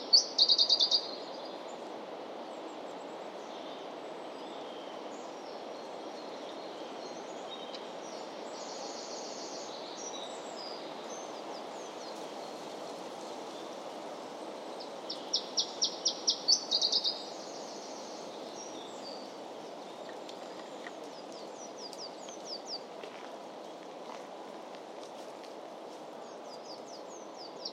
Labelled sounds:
Iberian Chiffchaff (Phylloscopus ibericus)
- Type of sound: song